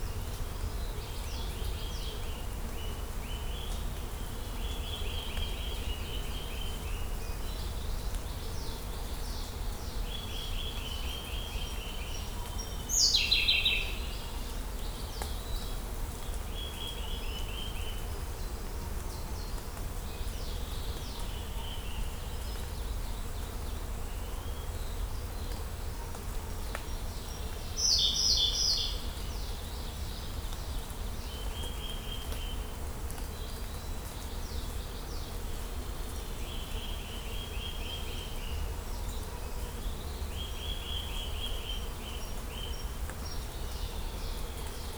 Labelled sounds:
Siberian Blue Robin (Larvivora cyane)
- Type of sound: song